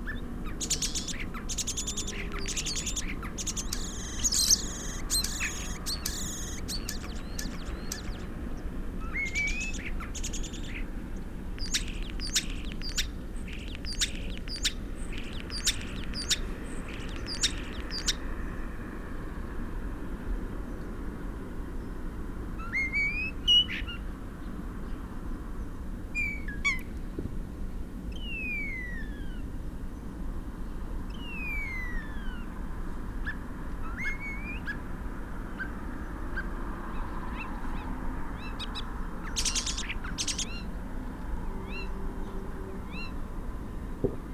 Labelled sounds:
Common Starling (Sturnus vulgaris)
- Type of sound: call